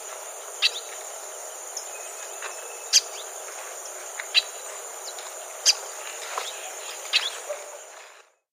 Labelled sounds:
Chestnut-capped Blackbird (Chrysomus ruficapillus)
- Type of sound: call
- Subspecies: frontalis
- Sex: male
- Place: Carmo road, Rio de Janeiro, Brazil
- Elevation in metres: 320
- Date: 2015-09-30 14:00